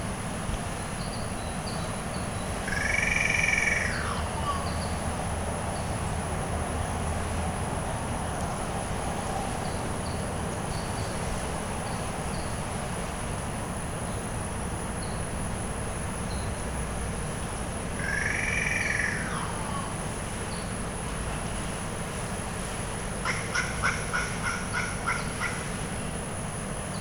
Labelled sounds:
Bismarck Crow (Corvus insularis)
- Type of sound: song
- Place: Walindi Plantation Resort, West New Britain Province, Papua New Guinea
- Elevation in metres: 0
- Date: 2015-04-15 17:30
- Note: Unusual song produced at dusk from perch in Casuarina tree near beachfront